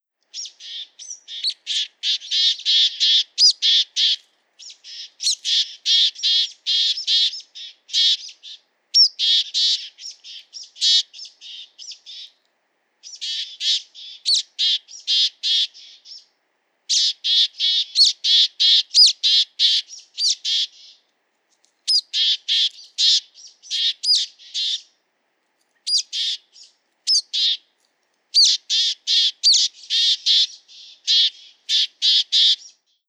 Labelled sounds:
Grey-headed Chickadee (Poecile cinctus)
- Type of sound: alarm call
- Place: Styggrubba, Vilhelmina Municipality, Västerbottens län, Sweden
- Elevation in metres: 550
- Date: 2022-09-20 16:30
- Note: SNR 60dB (ISO/ITU). Two birds calling when Siberian Jays arrive